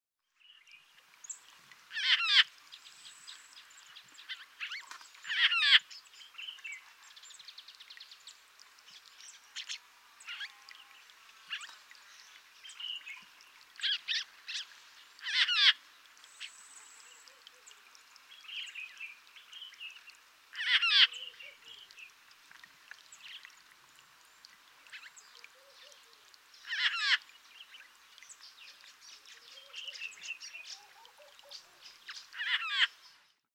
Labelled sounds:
Greater Blue-eared Starling (Lamprotornis chalybaeus)
- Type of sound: call
- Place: Melka Ghebdu, Ethiopia
- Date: 2015-12-04 8:30